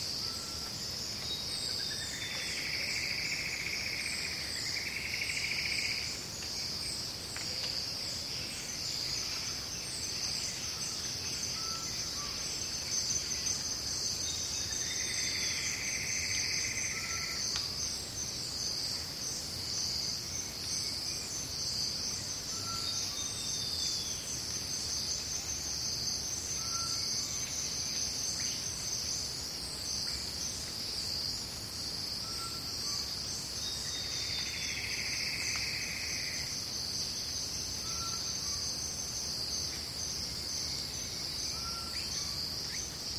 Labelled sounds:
Large-headed Flatbill (Ramphotrigon megacephalum)
- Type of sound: song